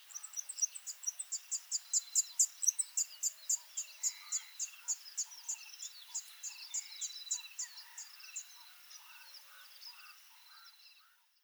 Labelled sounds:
Yellow-mantled Widowbird (Euplectes macroura)
- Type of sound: call
- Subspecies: macroura
- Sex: male
- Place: Mbuela, Kisantu, Bas-Congo, Congo (Democratic Republic)
- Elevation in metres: 550
- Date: 2017-03-26 06:45
- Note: Male calling while flying low over grassland